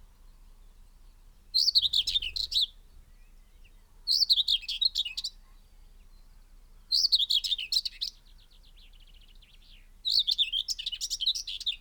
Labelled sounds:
Common Whitethroat (Curruca communis)
- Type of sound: song